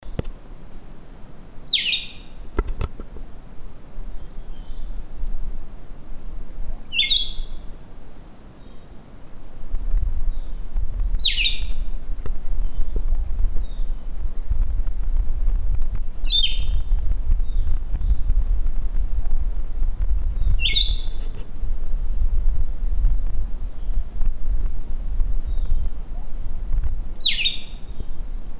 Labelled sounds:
Andean Solitaire (Myadestes ralloides)
- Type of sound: song
- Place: Monterredondo, Cundinamarca, Colombia
- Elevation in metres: 2500
- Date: 2013-01-26 14:30